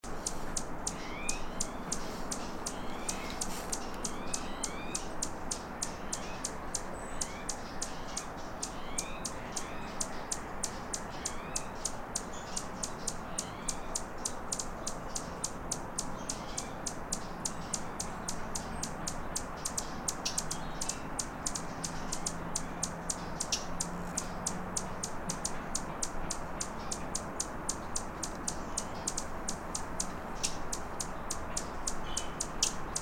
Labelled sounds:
Anna's Hummingbird (Calypte anna)
- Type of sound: call
- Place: Swan Lake, Victoria, Vancouver Island, BC, Canada
- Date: 2012-11-16 08:21